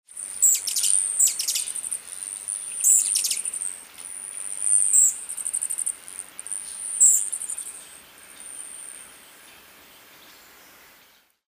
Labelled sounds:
Allen's Hummingbird (Selasphorus sasin)
- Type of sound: flight call
- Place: San Diego Botanical Gardens (near Encinitas), San Diego County, California, United States
- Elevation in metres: 80
- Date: 2017-01-14 09:52
- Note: display flight